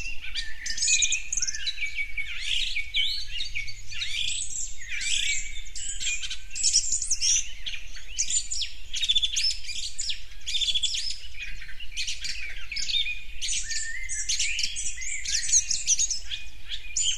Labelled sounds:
Song Thrush (Turdus philomelos)
- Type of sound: song